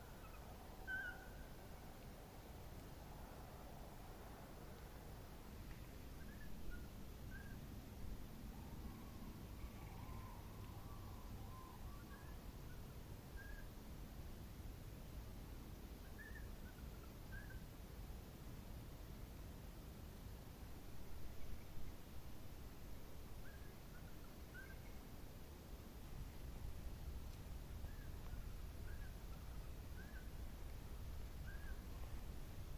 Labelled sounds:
Eurasian Pygmy Owl (Glaucidium passerinum)
- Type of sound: call